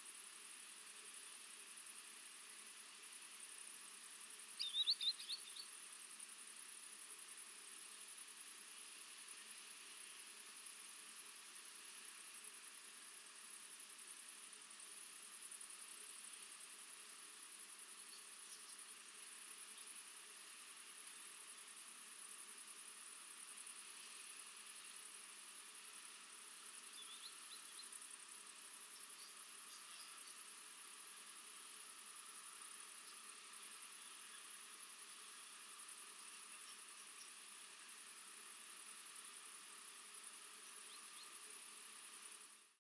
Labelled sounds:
Green Sandpiper (Tringa ochropus)
- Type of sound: nocturnal flight call